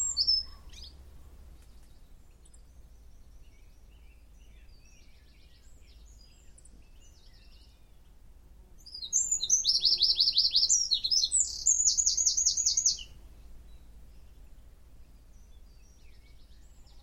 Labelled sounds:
Eurasian Wren (Troglodytes troglodytes)
- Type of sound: song